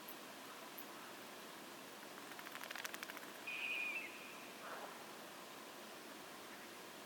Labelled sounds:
Water Rail (Rallus aquaticus)
- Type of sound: call, nocturnal flight call
- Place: Goeree-Overflakkee (near Ooltgensplaat), Goeree-Overflakkee, Zuid-Holland, Netherlands
- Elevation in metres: 0
- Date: 2020-07-12 00:42